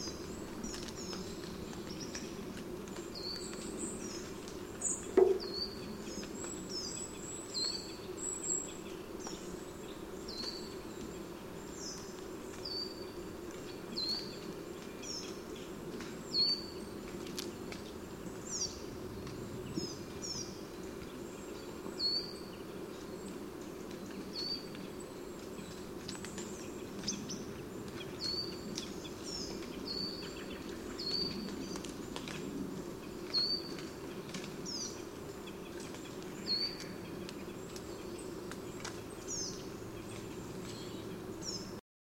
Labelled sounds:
Coal Tit (Periparus ater)
- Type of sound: call